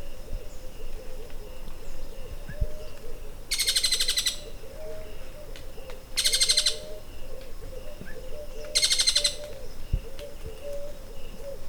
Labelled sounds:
Grey-headed Kingfisher (Halcyon leucocephala)
- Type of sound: call